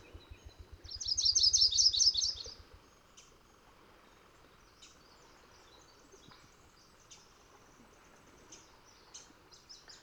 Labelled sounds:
Myrtle Warbler (Setophaga coronata)
- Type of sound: song
- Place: John Prince Research Forest, Canada
- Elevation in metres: 750
- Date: 2022-05-13 07:00